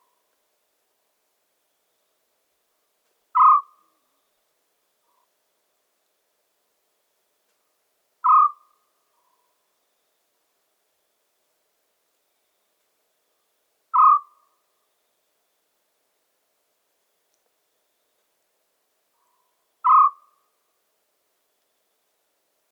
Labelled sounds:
African Scops Owl (Otus senegalensis)
- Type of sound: song